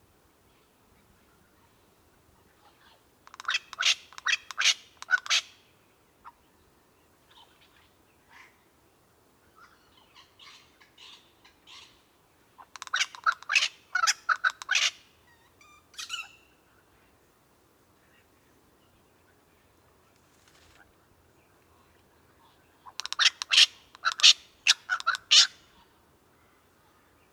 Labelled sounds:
Little Wattlebird (Anthochaera chrysoptera)